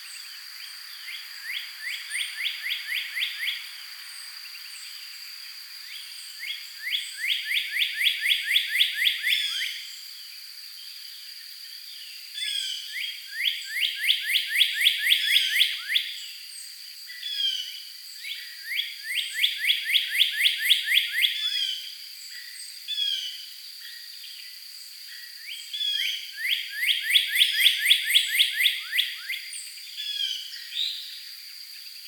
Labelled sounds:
Northern Cardinal (Cardinalis cardinalis)
- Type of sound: call
- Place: Hendrix Habitat - Fairview, Williamson County, Tennessee, United States
- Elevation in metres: 260
- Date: 2020-06-20 05:30
- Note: Recorded unattended with AudioMoth